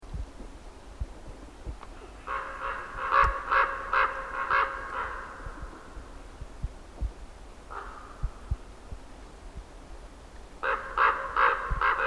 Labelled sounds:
Northern Raven (Corvus corax)
- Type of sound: pair vocalizations
- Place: Oregon Hill Road, Yuba County, California, United States
- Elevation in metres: 833
- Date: 2013-02-10 08:10
- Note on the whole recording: Natural vocalizations of unseen birds in coniferous forest, presumably a pair